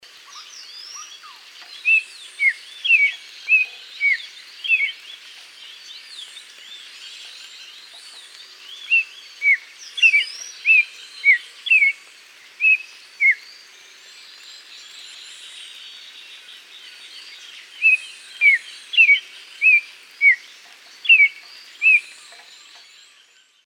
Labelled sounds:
Red-crowned Ant Tanager (Habia rubica)
- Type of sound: song
- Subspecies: rubica
- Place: Intervales State Park. Carmo road, Brazil
- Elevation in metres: 800
- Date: 2003-10-28 06:33